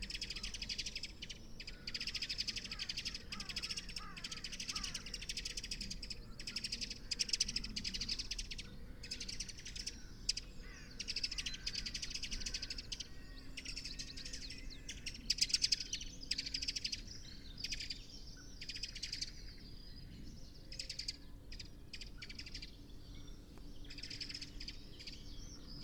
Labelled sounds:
Eurasian Wren (Troglodytes troglodytes)
- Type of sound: call
- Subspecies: troglodytes
- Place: Ryedale District (near Helperthorpe), North Yorkshire, England, United Kingdom
- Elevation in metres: 80
- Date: 2019-02-22 07:32